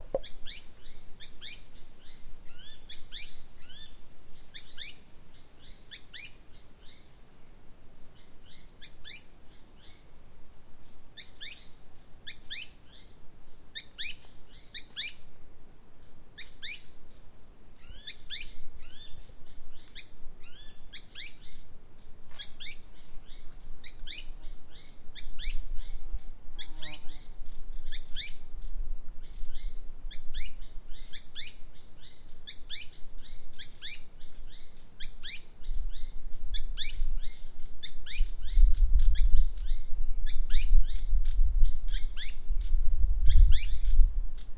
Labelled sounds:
Azara's Spinetail (Synallaxis azarae)
- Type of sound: song
- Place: AICA La Patasola, Vereda Boquía, Salento, Quindio, Colombia
- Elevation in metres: 2300
- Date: 2012-07-22 13:30